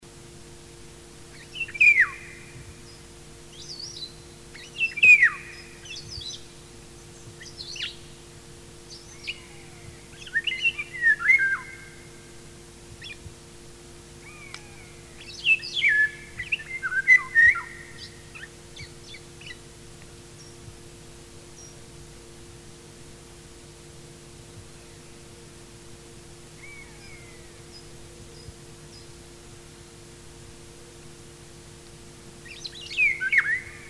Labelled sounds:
Eurasian Golden Oriole (Oriolus oriolus)
- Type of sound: song adult male
- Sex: male
- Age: adult
- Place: Nalliers, Pays de la Loire, France
- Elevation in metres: 2
- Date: 2011-07-30 07:00
- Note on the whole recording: Starling imitating?